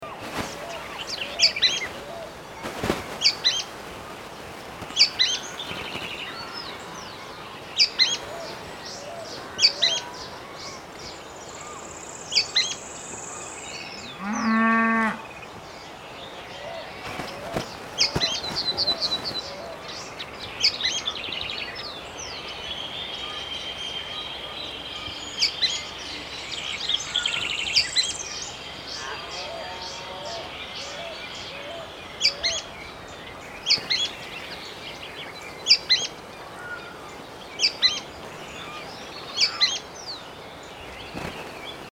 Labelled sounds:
Sooty-fronted Spinetail (Synallaxis frontalis)
- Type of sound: song
- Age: adult
- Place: Mostardas, State of Rio Grande do Sul, Brazil
- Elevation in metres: 10
- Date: 2019-11-22 06:30